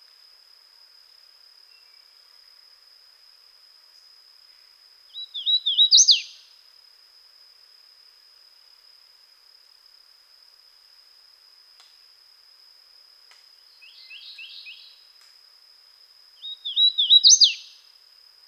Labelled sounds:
Hooded Warbler (Setophaga citrina)
- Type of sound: song